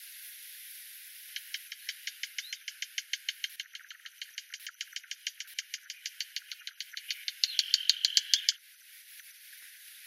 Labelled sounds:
Wren-like Rushbird (Phleocryptes melanops)
- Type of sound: call
- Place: Miramar, San Justo Department, Córdoba Province, Argentina
- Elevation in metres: 70
- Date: 2023-08-03 11:30